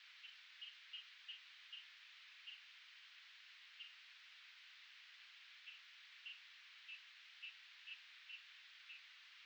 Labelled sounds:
Water Rail (Rallus aquaticus)
- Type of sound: nocturnal flight call
- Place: Tombeek Kerkstraat (near Overijse), Vlaams-Brabant, Vlaanderen, Belgium
- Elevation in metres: 50
- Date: 2020-04-15 00:24